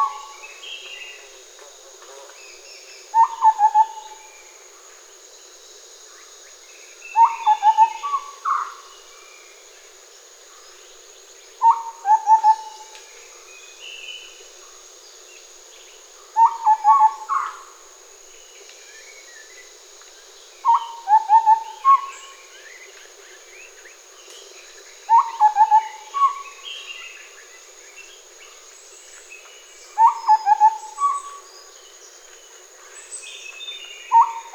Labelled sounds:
Indian Scimitar Babbler (Pomatorhinus horsfieldii)
- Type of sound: call